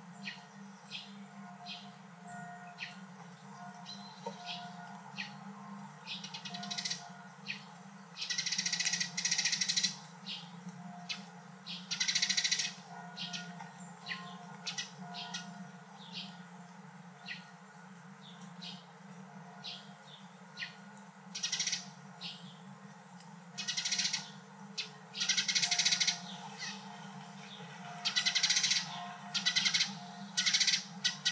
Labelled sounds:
Eurasian Tree Sparrow (Passer montanus)